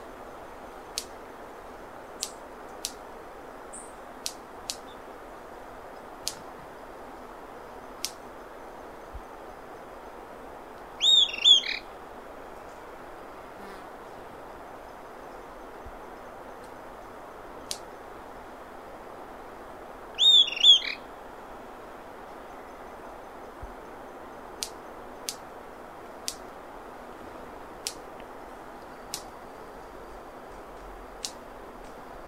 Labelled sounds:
Southern Antpipit (Corythopis delalandi)
- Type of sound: song